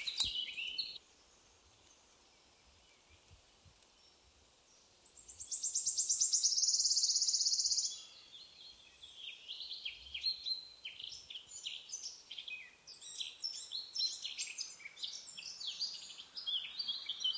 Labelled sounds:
Wood Warbler (Phylloscopus sibilatrix)
- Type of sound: song